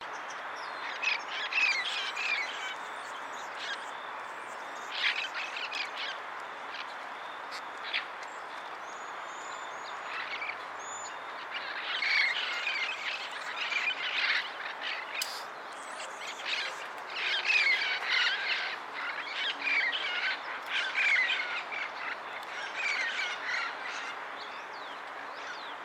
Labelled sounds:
Red-crowned Amazon (Amazona viridigenalis)
- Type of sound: flight call
- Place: San Diego, San Diego County, California, United States
- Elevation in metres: 30
- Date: 2016-02-23 17:00
- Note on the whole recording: Small flock of 5 birds flying around. Recording edited